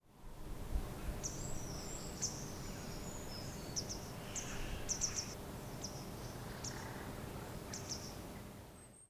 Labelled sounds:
Grey Wagtail (Motacilla cinerea)
- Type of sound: call, flight call
- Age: adult
- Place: Groomsport, Ards and North Down, Northern Ireland, United Kingdom
- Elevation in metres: 10
- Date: 2022-09-19 08:00
- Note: Flight calls from an adult Grey Wagtail. The typical double-noted call (with the two syllables identical) is represented. But so too is the occasional rendition of three identical notes, or just one